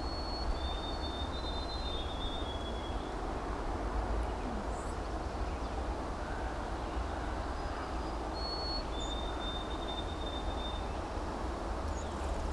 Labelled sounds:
White-throated Sparrow (Zonotrichia albicollis)
- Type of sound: song